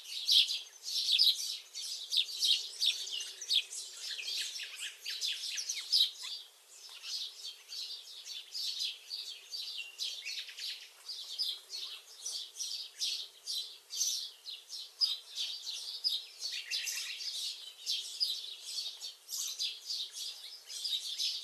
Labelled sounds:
House Sparrow (Passer domesticus)